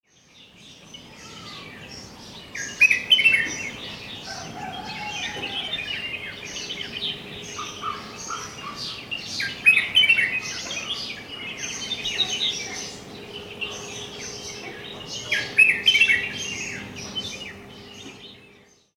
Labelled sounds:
Red-whiskered Bulbul (Pycnonotus jocosus)
- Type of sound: song
- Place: Idukki, Kerala, India
- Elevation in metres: 1500
- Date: 2014-11-29 6:18